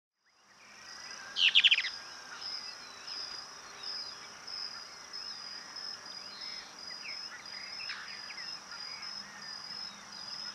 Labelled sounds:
Plain-crested Elaenia (Elaenia cristata)
- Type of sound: call
- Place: Zanderij, Airport area, Suriname
- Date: 2014-03-14